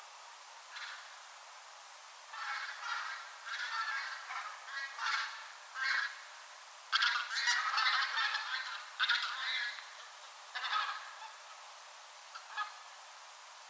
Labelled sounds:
Tundra Bean Goose (Anser serrirostris)
- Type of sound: nocturnal flight call
- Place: Bremerhaven, Bremen, Germany
- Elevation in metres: 10
- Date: 2020-10-02 01:00